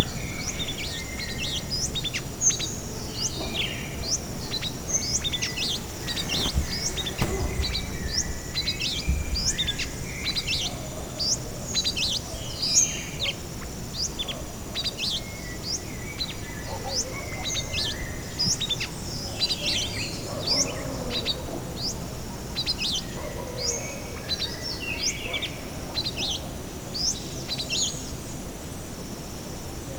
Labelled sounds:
Huallaga Tanager (Ramphocelus melanogaster)
- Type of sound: song
- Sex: male
- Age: adult
- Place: Quebrada Mishquiyacu, Moyobamba, San Martin, Peru
- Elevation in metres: 1100
- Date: 2022-11-11 16:00